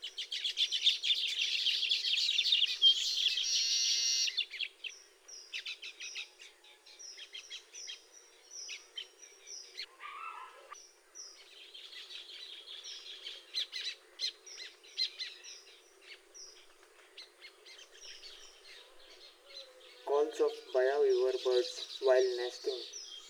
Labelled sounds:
Baya Weaver (Ploceus philippinus)
- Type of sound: call